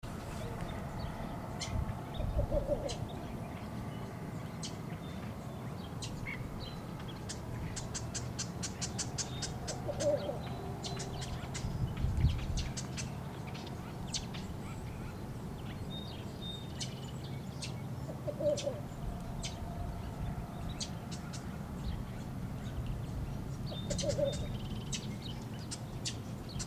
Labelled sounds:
Least Bittern (Ixobrychus exilis)
- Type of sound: song
- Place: Yolo Bypass Wildlife Area, Yolo County, California, United States
- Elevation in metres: 0
- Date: 2015-07-11 08:15